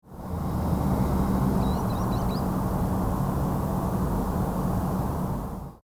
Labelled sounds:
Green Sandpiper (Tringa ochropus)
- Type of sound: nocturnal flight call
- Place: Pihlajamäki, Helsinki, Uusimaa, Finland
- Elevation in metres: 40
- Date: 2020-07-11 00:29